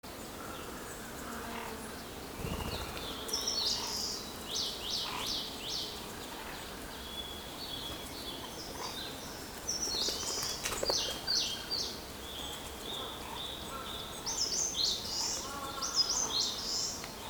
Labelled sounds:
Eastern Crowned Warbler (Phylloscopus coronatus)
- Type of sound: song
- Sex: male
- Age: adult
- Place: Linevichi, gorod Ussuriysk, Primorskiy kray, Russian Federation
- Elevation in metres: 120
- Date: 2015-06-20 09:00